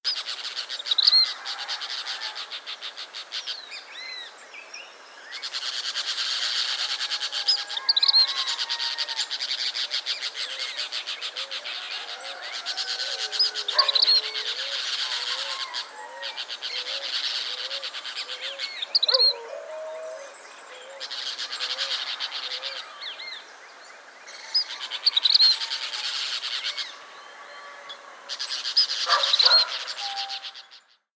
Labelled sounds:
Vermilion Flycatcher (Pyrocephalus obscurus)
- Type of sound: song
- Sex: male
- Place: Mana Dulce, Cundinamarca, Colombia
- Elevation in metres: 380
- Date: 2020-06-09 07:30
- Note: same ind. as XC569695